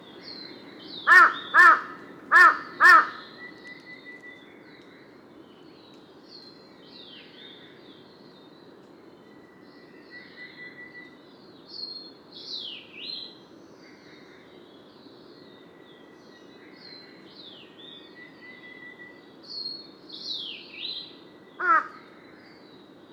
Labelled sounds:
Large-billed Crow (Corvus macrorhynchos)
- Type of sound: call
- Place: Nanheng, Taiwan
- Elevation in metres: 2100
- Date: 2020-06-17 07:00